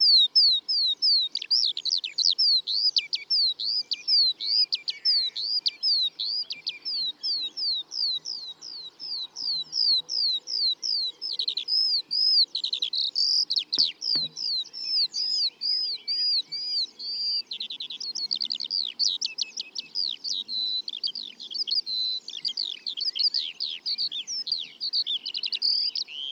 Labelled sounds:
Eurasian Skylark (Alauda arvensis)
- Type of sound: song